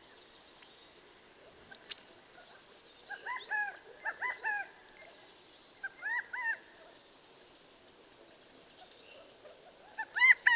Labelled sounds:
California Quail (Callipepla californica)